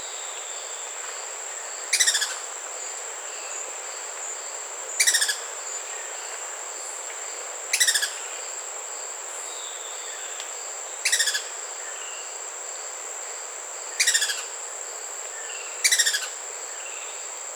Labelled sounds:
Sepia-capped Flycatcher (Leptopogon amaurocephalus)
- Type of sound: song
- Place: Serranía Sadiri, Madidi NP, La Paz, Bolivia
- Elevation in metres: 900
- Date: 2017-11-07 15:00
- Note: High-pass 350 Hz